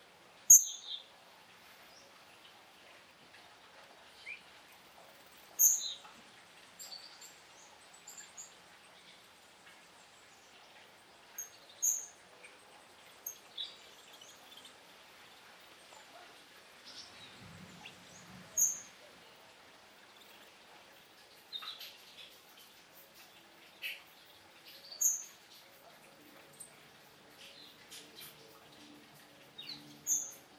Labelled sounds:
Buff-throated Saltator (Saltator maximus)
- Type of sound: call
- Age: adult
- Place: Reserva do Setor Sítio de Recreio Caraíbas-Goiânia, Goiás, Brazil
- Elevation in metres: 750
- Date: 2022-06-01 10:17